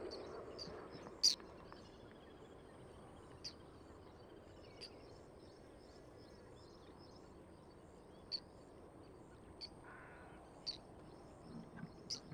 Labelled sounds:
Whiskered Tern (Chlidonias hybrida)
- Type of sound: begging call, flight call
- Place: Al Aridhah, Al Aridah, Jazan Province, Saudi Arabia
- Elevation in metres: 160
- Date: 2024-02-25 13:30